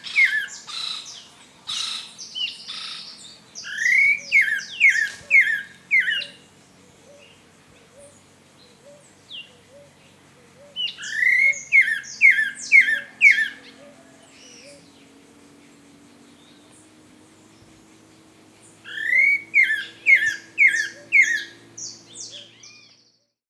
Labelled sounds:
Pale-breasted Thrush (Turdus leucomelas)
- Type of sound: song